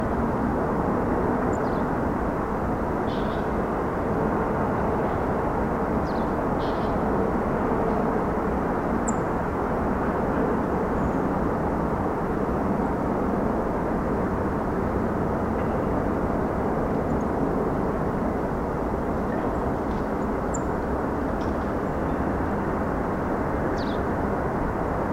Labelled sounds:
White Wagtail (Motacilla alba)
- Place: Mouroux, Seine-et-Marne, Île-de-France, France
- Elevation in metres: 140
- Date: 2022-10-12 06:30